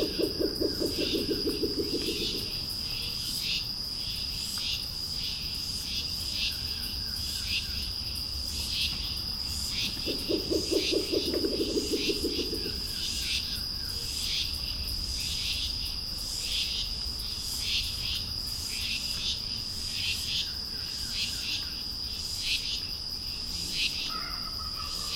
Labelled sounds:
Spectacled Owl (Pulsatrix perspicillata)
- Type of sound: song